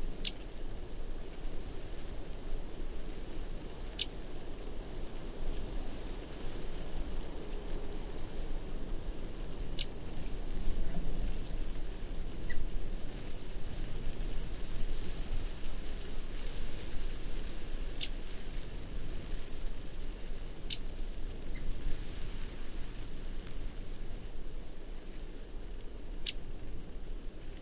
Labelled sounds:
Orange-breasted Bunting (Passerina leclancherii)
- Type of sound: call